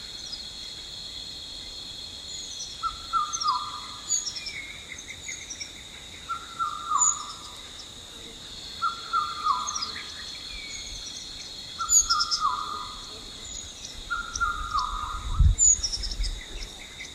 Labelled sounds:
Red-chested Cuckoo (Cuculus solitarius)
- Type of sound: song
- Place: Bakoumba, Lekoko, Haut-Ogooue, Gabon
- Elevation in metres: 600
- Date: 2021-03-07 10:09
- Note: In an open area, forest edges and savannahs complex